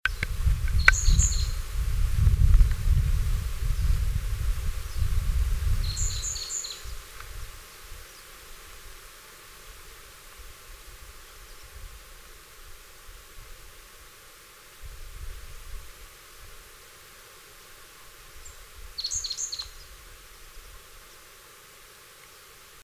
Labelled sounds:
African Blue Tit (Cyanistes teneriffae)
- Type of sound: call
- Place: Comarca Centro (near Tejeda), Las Palmas, Canarias, Spain
- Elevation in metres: 1000
- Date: 2015-11-06 13:30